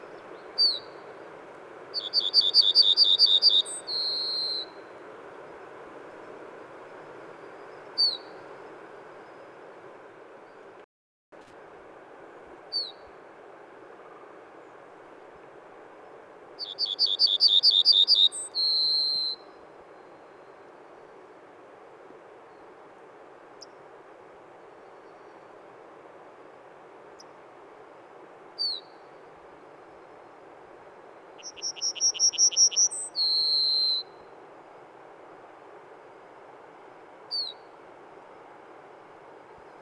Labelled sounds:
Pine Bunting (Emberiza leucocephalos)
- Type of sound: song